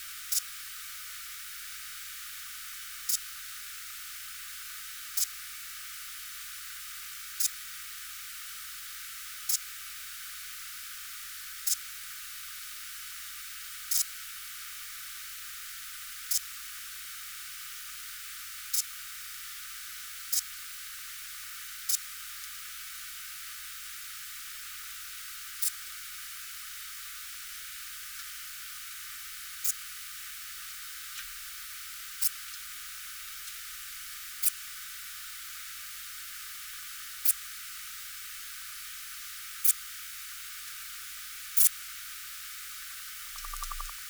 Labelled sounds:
Maquis Bush-cricket (Rhacocleis silvestrii)
- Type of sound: calling song